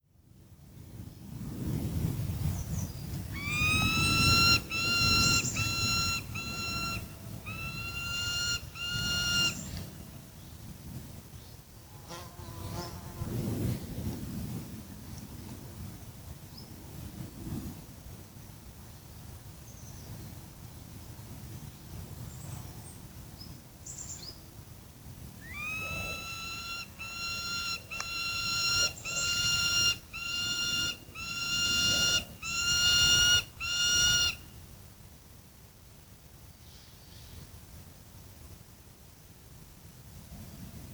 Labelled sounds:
Peregrine Falcon (Falco peregrinus)
- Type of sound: call
- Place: Clairière des Bonniers (Forêt de Soignes), Belgium
- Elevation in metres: 120
- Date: 2014-09-20 12:30
- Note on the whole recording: record with samsung S4 + tape a talk appli + audacity